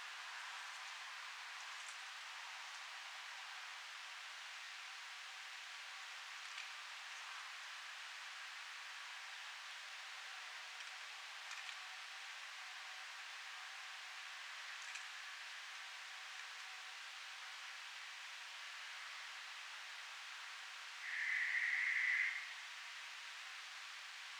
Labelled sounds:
Western Barn Owl (Tyto alba)
- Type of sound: nocturnal flight call